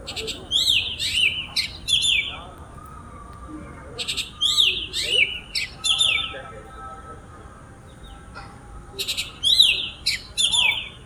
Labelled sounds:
Black Drongo (Dicrurus macrocercus)
- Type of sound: call
- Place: Sairam Engineering College, Tamil Nadu, India
- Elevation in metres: 30
- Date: 2022-11-13 17:48